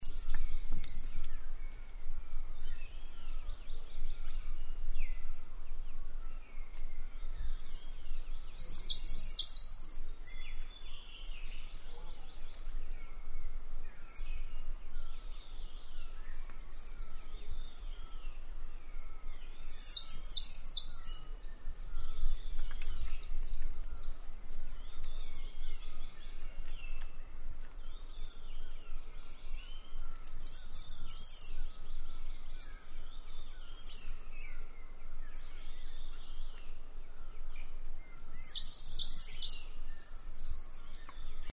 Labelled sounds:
Blyth's Leaf Warbler (Phylloscopus reguloides)
- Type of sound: song
- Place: Mandala Pass, Arunachal Pradesh, India
- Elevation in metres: 2000
- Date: 2011-04-15 07:55